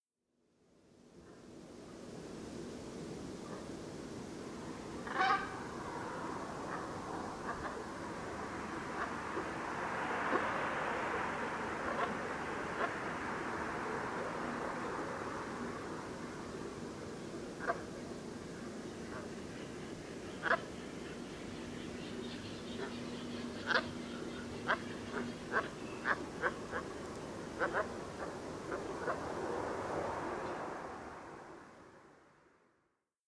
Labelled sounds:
Brant Goose (Branta bernicla)
- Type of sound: nocturnal flight call
- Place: Ireland (near Cobh), Cork, County Cork, Ireland
- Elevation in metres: 30
- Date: 2021-02-05 3:00
- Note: Passively-recorded with a Dodotronic Hi-Sound Stereo Parabola + Olympus LS-12 recorder over a private garden. Sound quality greatly compromised by two distantly-passing cars